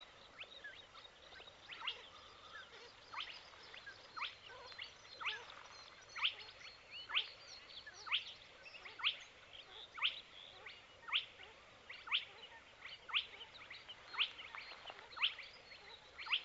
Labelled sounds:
Spotted Crake (Porzana porzana)
- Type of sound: song
- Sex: male
- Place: Poretskiy rayon, Chuvashia, Russian Federation
- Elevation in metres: 80
- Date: 2013-04-21 04:30